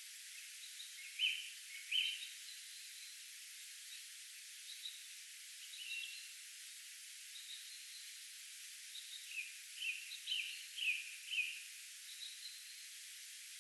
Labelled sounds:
Song Thrush (Turdus philomelos)
- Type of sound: song